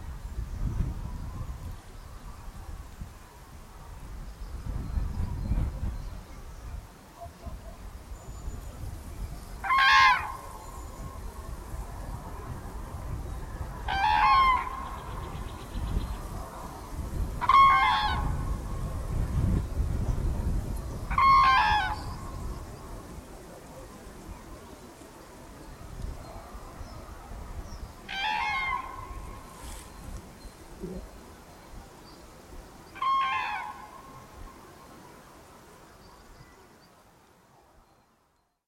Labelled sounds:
Common Crane (Grus grus)